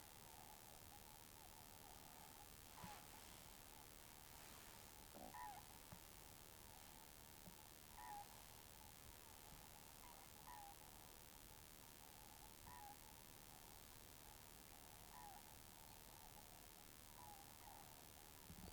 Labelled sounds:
Wattled Crane (Grus carunculata)
- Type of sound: call